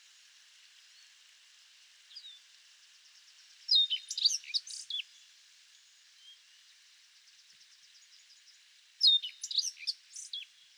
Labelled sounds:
Orange-billed Nightingale-Thrush (Catharus aurantiirostris)
- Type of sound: song